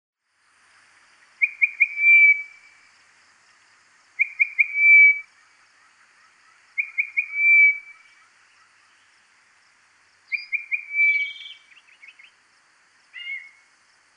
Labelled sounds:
Orange-breasted Bushshrike (Chlorophoneus sulfureopectus)
- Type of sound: song
- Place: Tujering, Gambia
- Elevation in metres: 20
- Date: 2018-06-28 17:30